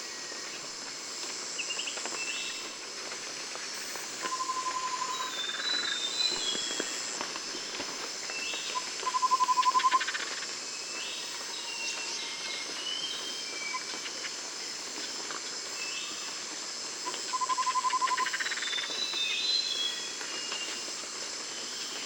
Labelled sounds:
Grey-hooded Babbler (Cyanoderma bicolor)